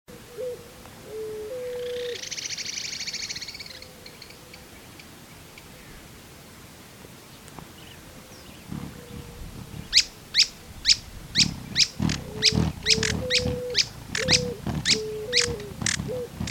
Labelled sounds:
Necklaced Spinetail (Synallaxis stictothorax)
- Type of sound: call, song
- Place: Guayas: 2.3 km E Pacoa, Ecuador
- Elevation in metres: 70
- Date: 2021-08-23 06:33